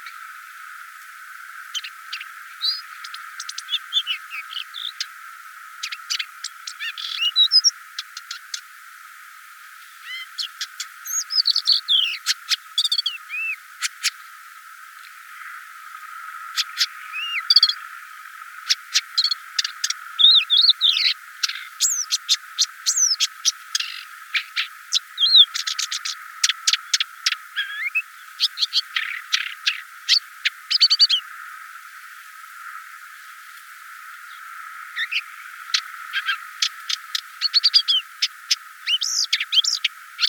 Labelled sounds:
Blyth's Reed Warbler (Acrocephalus dumetorum)
- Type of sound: song